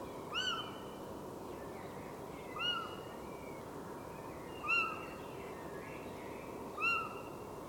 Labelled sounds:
Little Owl (Athene noctua)
- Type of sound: song
- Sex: male
- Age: adult
- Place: Coudray, Mayenne, Pays de la Loire, France
- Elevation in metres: 70
- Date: 2021-03-28 06:00